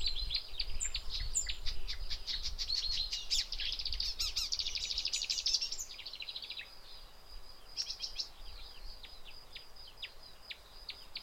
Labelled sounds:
Marsh Warbler (Acrocephalus palustris)
- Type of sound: song